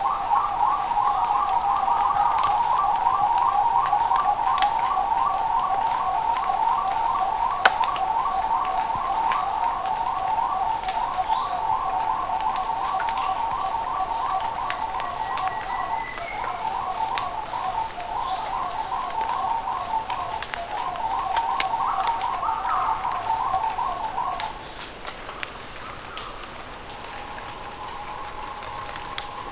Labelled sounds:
Spot-winged Wood Quail (Odontophorus capueira)
- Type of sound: song